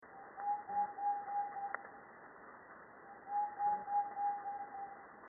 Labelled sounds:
Thrush-like Antpitta (Myrmothera campanisona)
- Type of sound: song
- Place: Ome Ecological Station, Purite River, Amazonas dep. 70 Km N of Leticia, Colombia
- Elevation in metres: 110
- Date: 2009-08-12 07:20